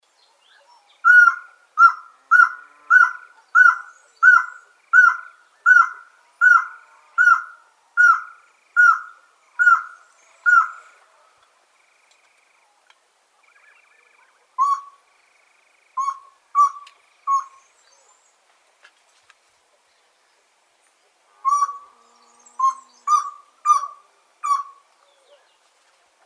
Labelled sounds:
Pale-billed Antpitta (Grallaria carrikeri)
- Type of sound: song
- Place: Rio Chido Trail, San Lorenzo, Peru
- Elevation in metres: 3000
- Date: 2011-01-05